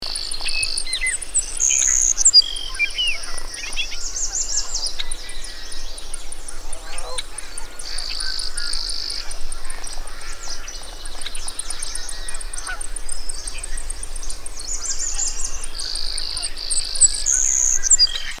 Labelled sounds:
Savannah Sparrow (Passerculus sandwichensis)
- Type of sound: song
- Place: 3 km south of Fishing Lake, SK, Canada
- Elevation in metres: 3
- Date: 2013-05-28 06:54